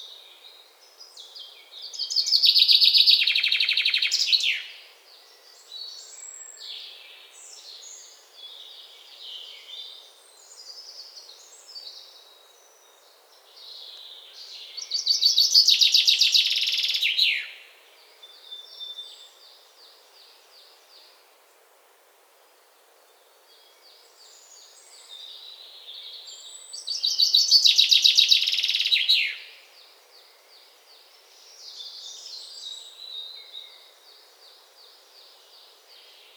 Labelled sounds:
Common Chaffinch (Fringilla coelebs)